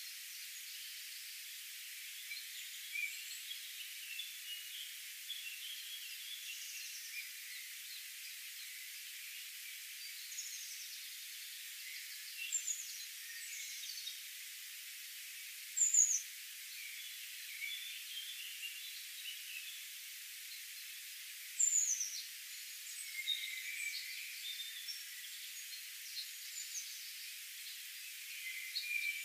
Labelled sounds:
Eurasian Blue Tit (Cyanistes caeruleus)